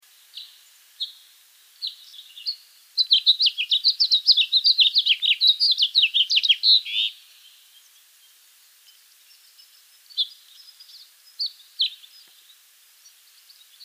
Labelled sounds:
House Finch (Haemorhous mexicanus)
- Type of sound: call, song
- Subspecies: frontalis
- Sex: male
- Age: adult
- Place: Mike's Sky Rancho, Sierra San Pedro Martir, Baja California, Mexico
- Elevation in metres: 1200
- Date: 2021-05-18 16:35
- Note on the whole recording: male singing from interior perch 12 m up in willows at the edge of the riparian, taking off at the end calling